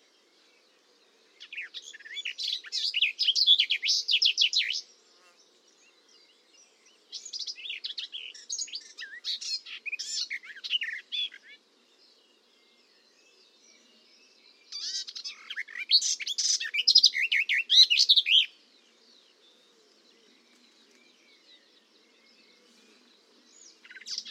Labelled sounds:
Garden Warbler (Sylvia borin)
- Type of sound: song